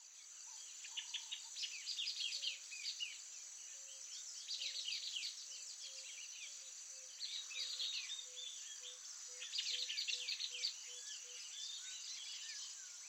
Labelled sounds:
White-chinned Prinia (Schistolais leucopogon)
- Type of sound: song
- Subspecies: leucopogon
- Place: Nsele, Kinshasa, Congo (Democratic Republic)
- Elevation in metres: 280
- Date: 2016-05-28 07:30